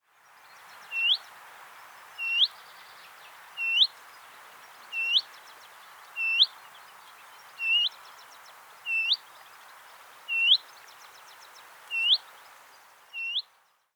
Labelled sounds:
Willow Warbler (Phylloscopus trochilus)
- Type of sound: alarm call, call
- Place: Gemeinde Mäder (near Mäder), Feldkirch District, Vorarlberg, Austria
- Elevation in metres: 420
- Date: 2022-05-29 09:00